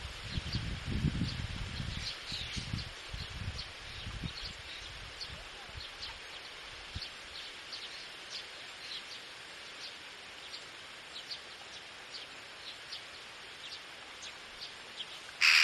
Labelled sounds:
Western Jackdaw (Coloeus monedula)
- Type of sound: call